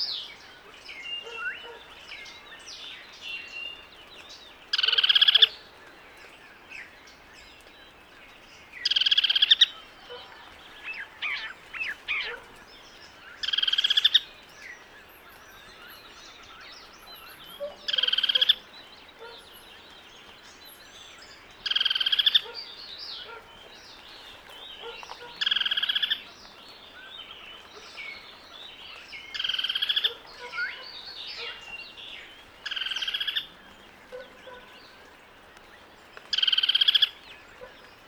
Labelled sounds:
Blackish-headed Spinetail (Synallaxis tithys)
- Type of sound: song